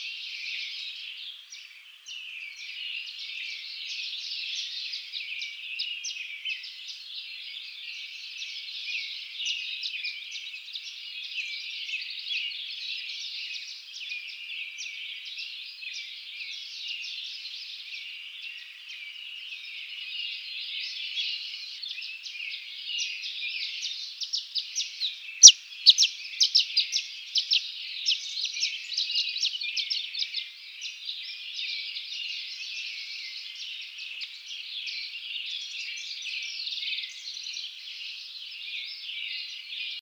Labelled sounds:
Violet-green Swallow (Tachycineta thalassina)
- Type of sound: flight call